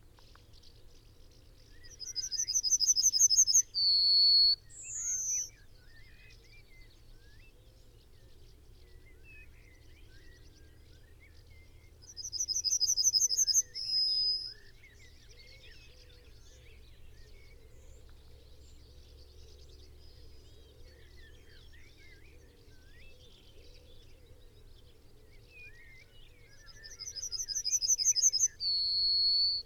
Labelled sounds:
Yellowhammer (Emberiza citrinella)
- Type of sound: song